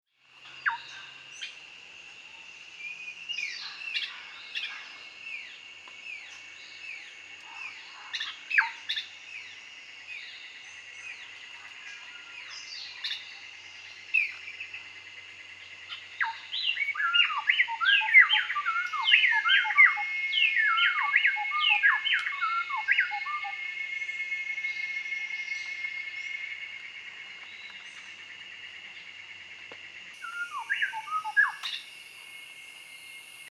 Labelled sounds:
Black-bellied Wren (Pheugopedius fasciatoventris)
- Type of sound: call, song
- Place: Carara NP area, Puntarenas, Costa Rica
- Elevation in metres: 10
- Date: 2010-03-23 08:00